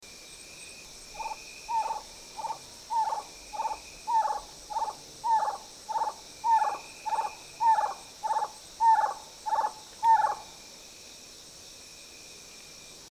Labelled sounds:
African Barred Owlet (Glaucidium capense)
- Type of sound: song
- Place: Liuwa Plains NP, Western Province, Zambia
- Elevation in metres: 1000
- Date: 2022-10-14 19:00